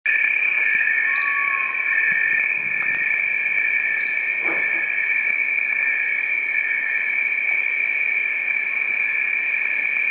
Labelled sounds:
Akun Eagle-Owl (Bubo leucostictus)
- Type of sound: song
- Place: Rhoko Forest (Cercopan), Iko Esai, Cross River., Nigeria
- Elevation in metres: 150
- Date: 2015-04-02 21:40